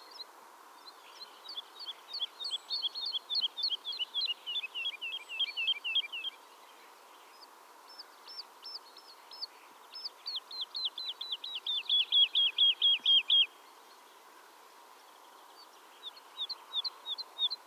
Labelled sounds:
Woodlark (Lullula arborea)
- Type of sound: song